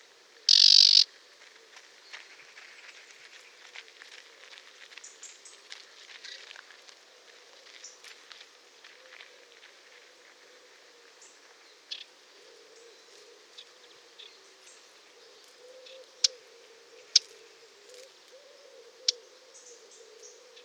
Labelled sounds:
Marsh Warbler (Acrocephalus palustris)